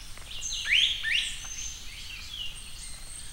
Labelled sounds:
Blue-backed Manakin (Chiroxiphia pareola)